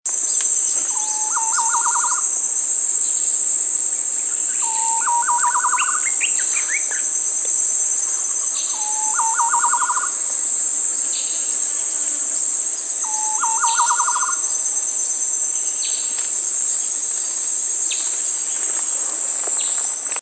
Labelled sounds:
Green Broadbill (Calyptomena viridis)
- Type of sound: song
- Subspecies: siberu
- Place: Siberut Utara, Kabupaten Kepulauan Mentawai, Sumatera Barat, Indonesia
- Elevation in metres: 30
- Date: 2018-06-30 17:00